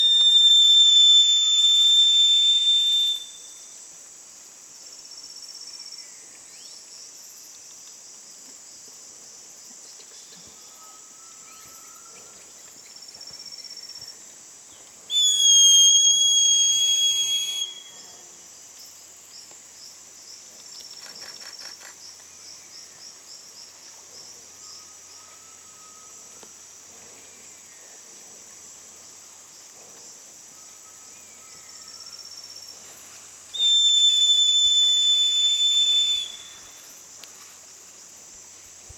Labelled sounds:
Great Black Hawk (Buteogallus urubitinga)
- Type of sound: call
- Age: juvenile
- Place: Shiripuno Amazon Lodge, Huaorani reserve, border of Orellana and Pastaza, Ecuador
- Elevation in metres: 240
- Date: 2014-07-10 09:30
- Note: Recorded with a Canon 7D camera